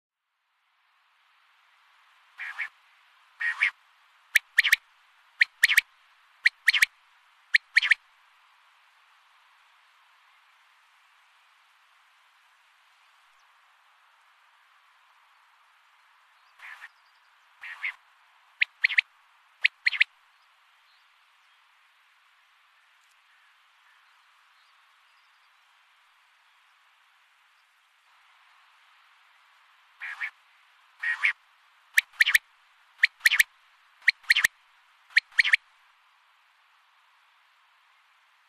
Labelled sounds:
Common Quail (Coturnix coturnix)
- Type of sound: call, song
- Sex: male
- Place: Laarne, East Flanders, Flemish Region, Belgium
- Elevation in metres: 10
- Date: 2011-05-31 16:00
- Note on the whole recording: Locatie: Kalkense Meersen, Broekmeers, grasland / hooiland en bosjes